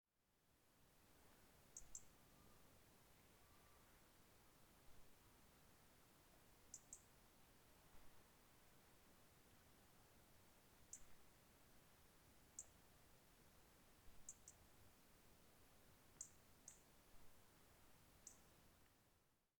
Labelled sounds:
European Robin (Erithacus rubecula)
- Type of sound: call
- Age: adult
- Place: Kinloch, Isle of Rum, Scotland, United Kingdom
- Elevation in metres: 10
- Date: 2021-12-20 11:17